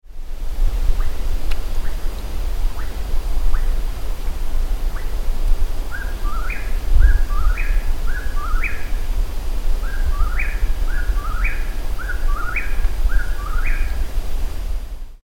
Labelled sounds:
Eastern Whip-poor-will (Antrostomus vociferus)
- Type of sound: song
- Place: Vixen Lake, Kawartha Highlands, Ontario, Canada
- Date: 2011-07-13 21:25
- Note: Not seen. Starts with a few single call notes